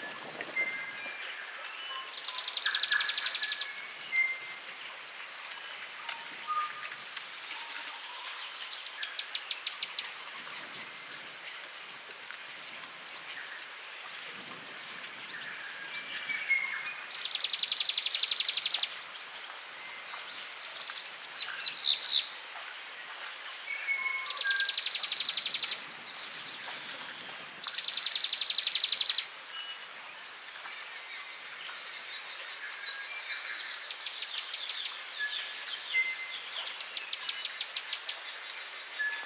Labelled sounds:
Whitehead (Mohoua albicilla)